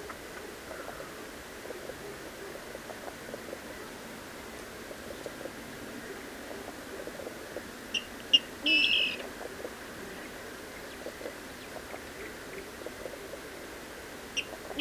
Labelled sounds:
Water Rail (Rallus aquaticus)
- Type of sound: song